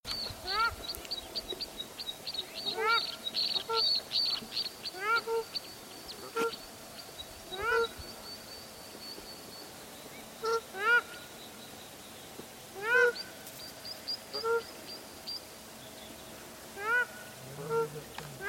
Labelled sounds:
South African Shelduck (Tadorna cana)
- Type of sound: call
- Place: Bedford, Eastern Cape, South Africa
- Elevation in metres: 650
- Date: 2015-02-07 11:30
- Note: A pair of shelducks seen swimming on a dam